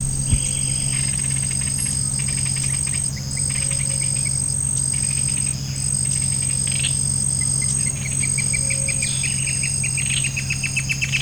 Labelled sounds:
Zimmer's Woodcreeper (Dendroplex kienerii)
- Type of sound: song
- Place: Iranduba, Amazonas, Brazil
- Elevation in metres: 20
- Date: 2020-03-14 08:00